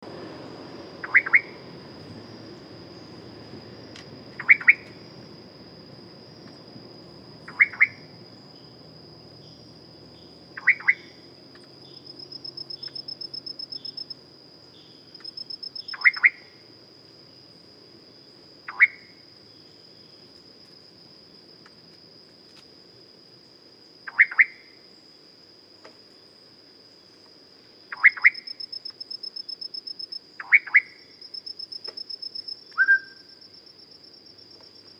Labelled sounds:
Whiskered Wren (Pheugopedius mystacalis)
- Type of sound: alarm call
- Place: Pico Guacamayo trail, Parque Nacional Henri Pittier, Venezuela
- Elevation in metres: 1700
- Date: 2009-02-09 10:00